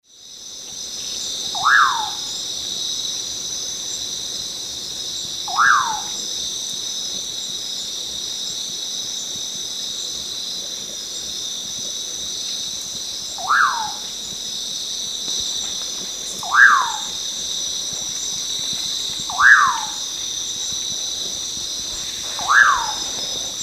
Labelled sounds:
Pauraque (Nyctidromus albicollis)
- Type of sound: call, song
- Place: El Rio Morichal Largo, Venezuela
- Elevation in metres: 100
- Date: 2007-04-28 22:00